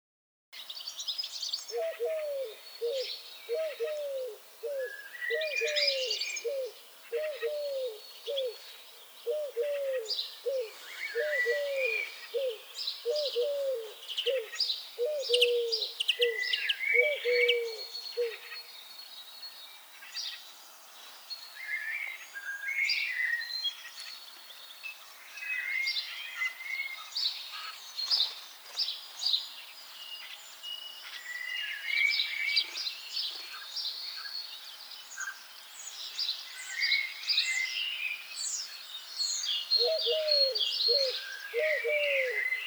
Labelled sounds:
Eurasian Collared Dove (Streptopelia decaocto)
- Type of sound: song
- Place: Hagenheim (Spielplatz), near Landsberg/Lech, Oberbayern, Bayern, Germany
- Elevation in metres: 700
- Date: 2014-04-20 07:04